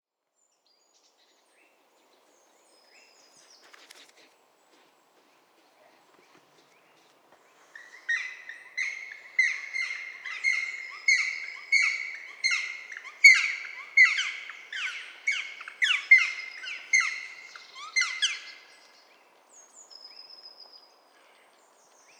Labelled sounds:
Black Woodpecker (Dryocopus martius)
- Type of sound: call, duet
- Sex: female, male
- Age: adult
- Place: Pumphusberget, Ågesta, Sweden
- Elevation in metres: 20
- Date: 2024-02-24 10:00
- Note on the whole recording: High excitement calls, possibly territorial dispute, from 2 female and a male bird in breeding habitat